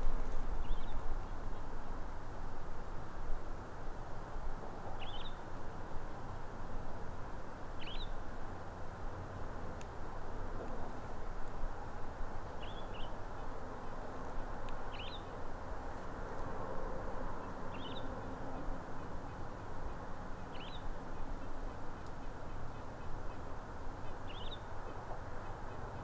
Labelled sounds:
Pine Grosbeak (Pinicola enucleator)